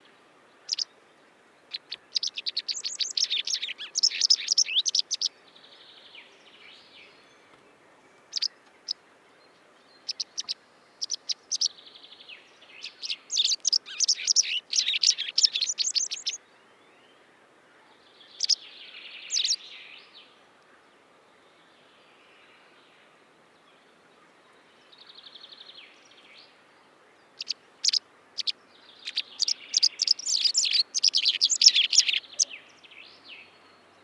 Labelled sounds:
White Wagtail (Motacilla alba)
- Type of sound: song
- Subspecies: yarrellii
- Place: Whygate, Northumberland, England, United Kingdom
- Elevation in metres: 200
- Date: 2003-03-15 11:30
- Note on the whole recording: song phrases while feeding on ground (river background)